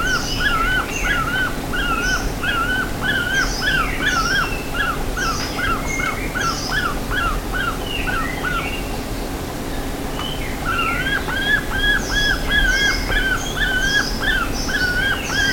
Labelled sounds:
Andean Guan (Penelope montagnii)